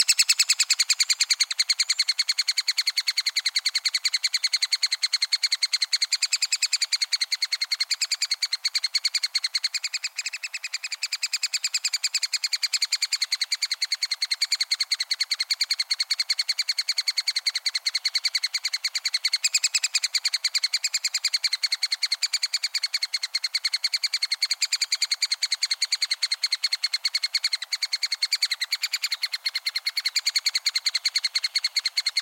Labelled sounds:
Eurasian Three-toed Woodpecker (Picoides tridactylus)
- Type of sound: begging call
- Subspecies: alpinus
- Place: Habkern, Interlaken District, Canton of Bern, Switzerland
- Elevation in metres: 1300
- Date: 2016-06-27 09:35